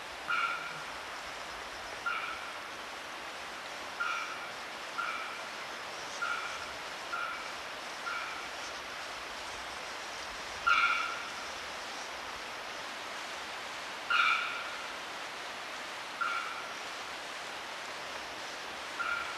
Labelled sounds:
Bearded Bellbird (Procnias averano)